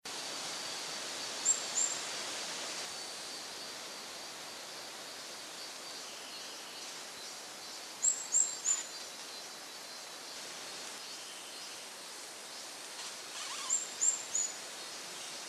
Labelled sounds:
Golden-spangled Piculet (Picumnus exilis)
- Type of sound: song, subsong
- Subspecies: pernambucensis
- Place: Estação Ecológica de Murici, Murici, Alagoas, Brazil
- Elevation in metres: 560
- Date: 2007-12-08 10:50